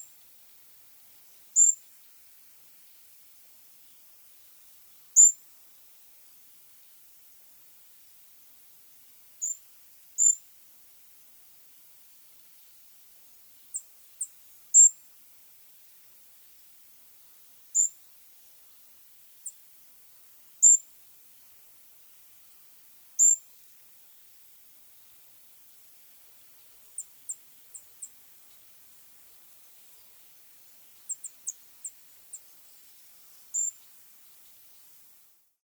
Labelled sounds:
Golden-crowned Kinglet (Regulus satrapa)
- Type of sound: call